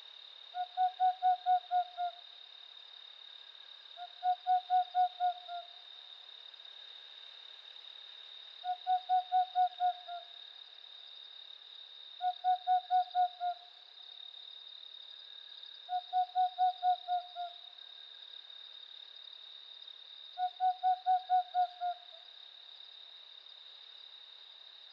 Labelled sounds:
Whiskered Screech Owl (Megascops trichopsis)
- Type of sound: song